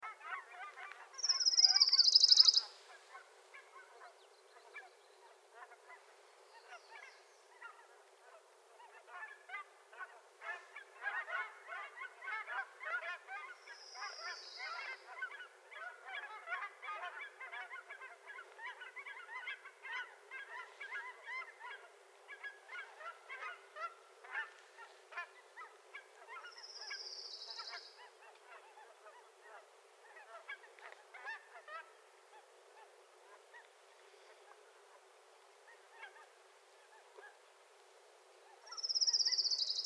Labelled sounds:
Orange-crowned Warbler (Leiothlypis celata)
- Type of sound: song
- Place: Burgoyne Bay Park, Saltspring Island, BC, Canada
- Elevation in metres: 60
- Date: 2015-04-08 10:30
- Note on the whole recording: No modifications. OCWA in Big Leaf Maple at edge of road. Greater White-fronted flock flying over